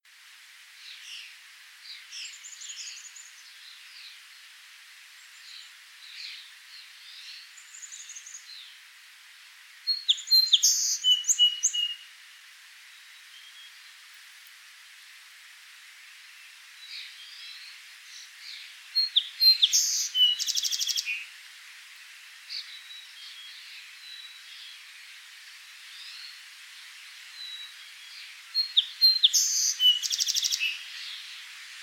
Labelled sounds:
Song Sparrow (Melospiza melodia)
- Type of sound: song
- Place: Greater Vancouver A (near Vancouver), Greater Vancouver, British Columbia, Canada
- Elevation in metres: 50
- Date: 2017-05-24 07:00